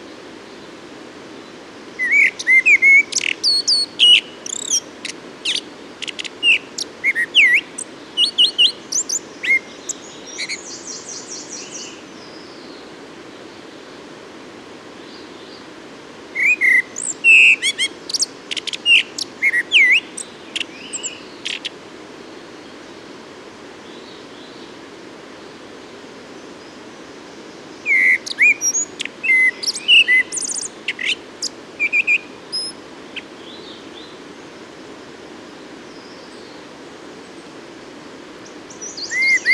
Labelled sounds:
Sichuan Thrush (Zoothera griseiceps)
- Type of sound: song